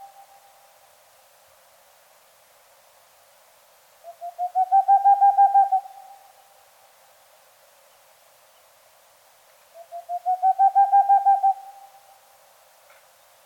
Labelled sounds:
Boreal Owl (Aegolius funereus)
- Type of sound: song